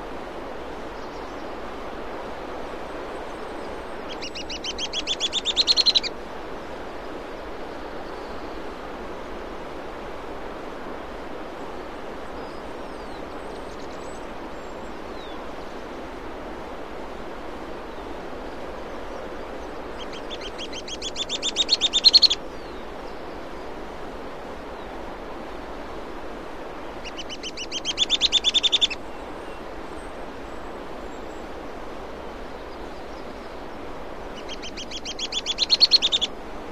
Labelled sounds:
Puna Thistletail (Asthenes helleri)
- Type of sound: song